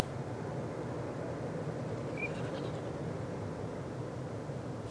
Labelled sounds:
Eurasian Teal (Anas crecca)
- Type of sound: nocturnal flight call
- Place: Tacumshane, Wexford, County Wexford, Ireland
- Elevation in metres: 0
- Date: 2021-12-25 00:00